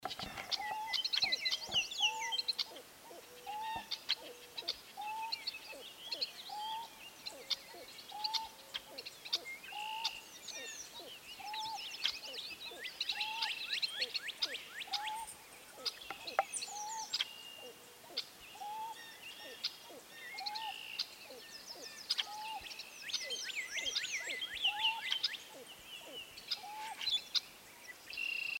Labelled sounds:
Pied-billed Grebe (Podilymbus podiceps)
- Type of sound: Wailing call, call
- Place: Tawas Point, Michigan, United States
- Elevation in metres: 180
- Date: 2016-05-21 05:30
- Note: Editing: Some amplification. Equipment: Olympus WS-822 digital recorder with Audio-technica ATR 6550 shotgun